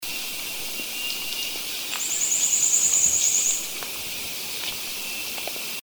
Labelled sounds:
Fawn-breasted Tanager (Pipraeidea melanonota)
- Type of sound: song
- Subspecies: melanonota
- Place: Camino a Agulhas Negras, Parque Nacional do Itatiaia, Rio de Janeiro, Brazil
- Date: 2007-09-22